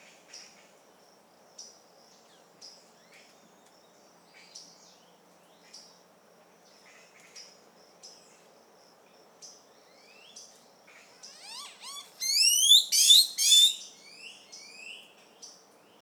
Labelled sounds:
Great-tailed Grackle (Quiscalus mexicanus)
- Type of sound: song